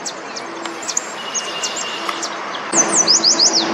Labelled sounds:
American Yellow Warbler (Setophaga aestiva)
- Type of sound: song
- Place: Refuge faunique Marguerite-d'Youville, Châteauguay, Roussillon, Québec, Canada
- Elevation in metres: 20
- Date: 2023-05-10 10:00
- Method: in the hand